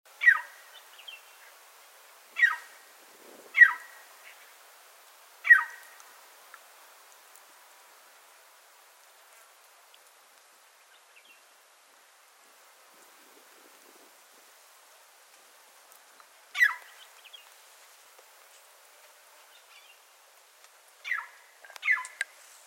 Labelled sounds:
Black-headed Oriole (Oriolus larvatus)
- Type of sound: call
- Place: Bale, Oromia, Ethiopia
- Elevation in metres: 1200
- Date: 2015-01-14 13:25